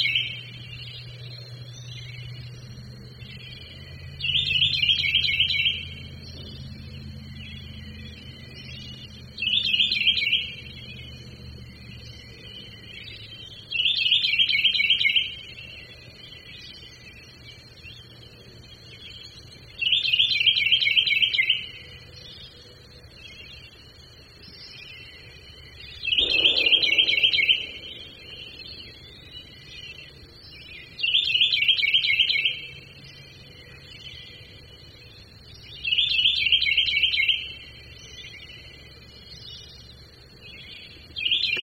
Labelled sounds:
Kentucky Warbler (Geothlypis formosa)
- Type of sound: song